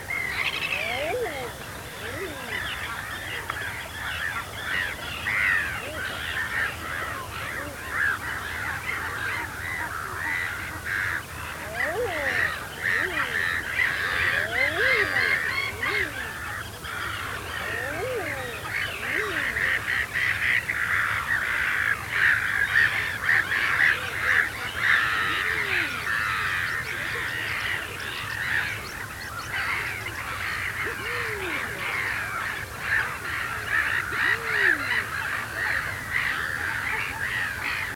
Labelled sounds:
Common Eider (Somateria mollissima)
- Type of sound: song